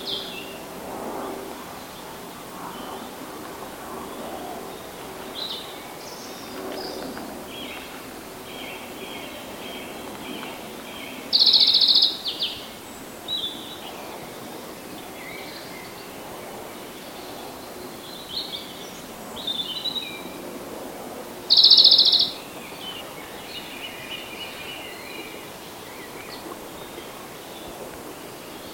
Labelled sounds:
Eastern Bonelli's Warbler (Phylloscopus orientalis)
- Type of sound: song